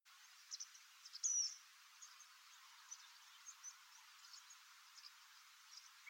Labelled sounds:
Red-throated Pipit (Anthus cervinus)
- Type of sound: call, flight call
- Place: Divoševci, Općina Velika Kopanica, Brod-Posavina County, Croatia
- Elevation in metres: 80
- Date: 2021-10-03 09:00
- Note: Anthus cervinus and Anthus pratensis mixed flock foraging on river bank; migration; HPF